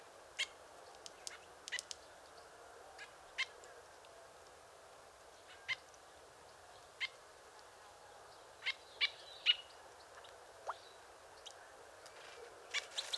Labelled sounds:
Elegant Euphonia (Chlorophonia elegantissima)
- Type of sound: call
- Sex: male
- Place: San Agustín Etla, San Agustín Etla, Oaxaca, Mexico
- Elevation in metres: 1800
- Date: 2021-03-11 10:00